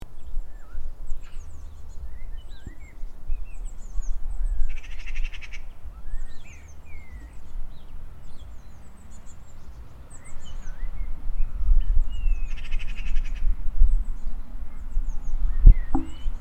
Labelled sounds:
Eurasian Magpie (Pica pica)
- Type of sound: call
- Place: Göttingen (Bovenden), Niedersachsen, Germany
- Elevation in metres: 160
- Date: 2018-04-08 17:30
- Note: Two individuals were seen and heard while they were flying in riparian vegetation. Recording distance was 10 meters